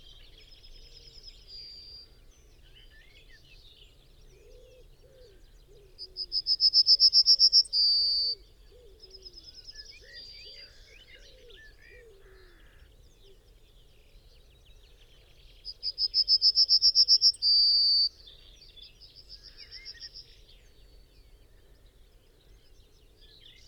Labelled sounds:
Yellowhammer (Emberiza citrinella)
- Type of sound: song